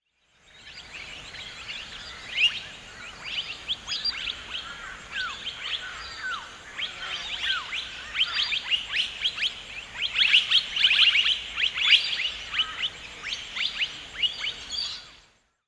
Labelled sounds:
Blue-faced Honeyeater (Entomyzon cyanotis)
- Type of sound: flight call
- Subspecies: griseigularis
- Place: Artemis Station, Queensland, Australia
- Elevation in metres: 110
- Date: 2018-08-27 16:30